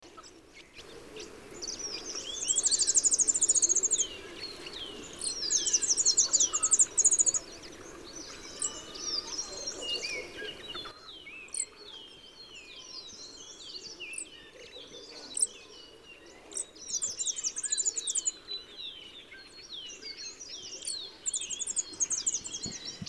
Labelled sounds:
Lemon-rumped Warbler (Phylloscopus chloronotus)
- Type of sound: song, subsong
- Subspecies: simlaensis
- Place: Devalsari, Uttarakhand, India
- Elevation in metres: 1640
- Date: 2018-03-17 06:29
- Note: Bird not seen during recording, but just prior, a LRW had entered the same bush. The song was recorded from a distance of only 2 m or so, so though loud as it appears here, in real life it would have been barely audible from 10 m away or more. Hence my labelling as "subsong," because full song of LRW carries far. Subspecies inferred from location only